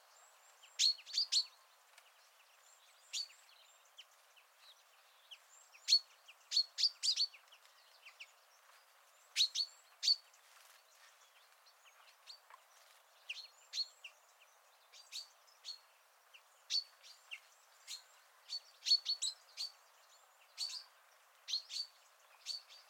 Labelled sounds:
Common Chaffinch (Fringilla coelebs)
- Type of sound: call, flight call
- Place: Ouessant, Finistère, Bretagne, France
- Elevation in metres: 20
- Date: 2017-10-20 10:30
- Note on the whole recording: A dozen of birds perched in willows on a heavy migration day. Many other chaffinches passing above the wood. Recording equipment : Olympus LS-12 + Sennheiser ME66 Sound editing : Light high pass filtering with Audacity